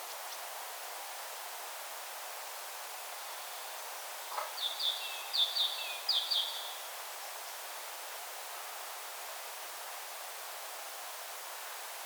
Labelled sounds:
Great Tit (Parus major)
- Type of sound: song